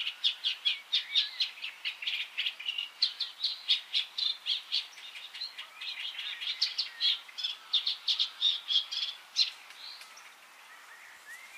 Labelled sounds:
Eurasian Reed Warbler (Acrocephalus scirpaceus)
- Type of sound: song